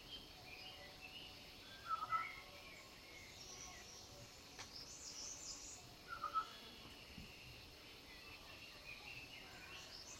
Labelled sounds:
Streak-breasted Scimitar Babbler (Pomatorhinus ruficollis)